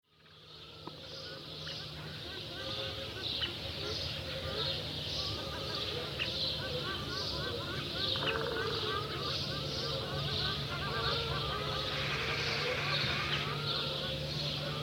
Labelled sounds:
Ruddy Shelduck (Tadorna ferruginea)
- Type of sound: song
- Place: Doğubeyazıt, Ağrı Province, Turkey
- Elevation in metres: 1600
- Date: 2007-05-27 06:00